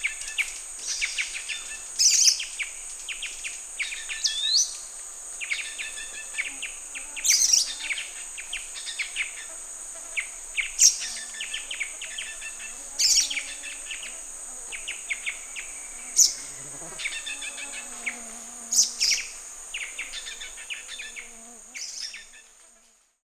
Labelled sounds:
Yellow-bellied Dacnis (Dacnis flaviventer)
- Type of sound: chamado